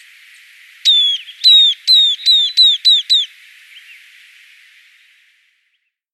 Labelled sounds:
Southern Beardless Tyrannulet (Camptostoma obsoletum)
- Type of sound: song
- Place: Vilcabamba, Loja, Ecuador
- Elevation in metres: 1600
- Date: 2014-12-11 08:30